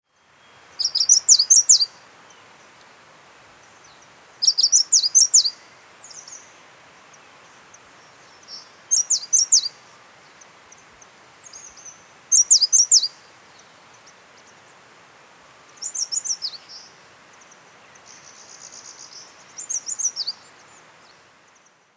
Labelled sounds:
Ashy-throated Warbler (Phylloscopus maculipennis)
- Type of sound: song
- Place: Sengor, Bhutan
- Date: 2003-04-11